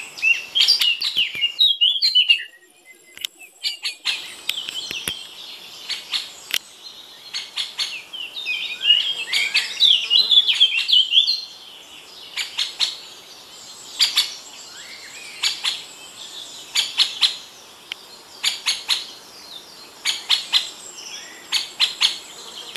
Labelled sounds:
Middle Spotted Woodpecker (Dendrocoptes medius)
- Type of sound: alarm call